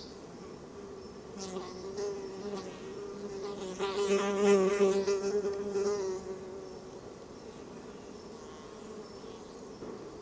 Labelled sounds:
Iberian Chiffchaff (Phylloscopus ibericus)
- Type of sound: song